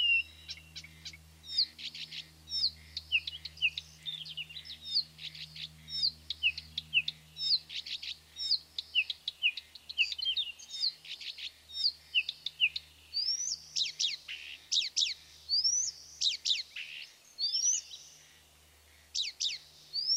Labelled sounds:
Blyth's Reed Warbler (Acrocephalus dumetorum)
- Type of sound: song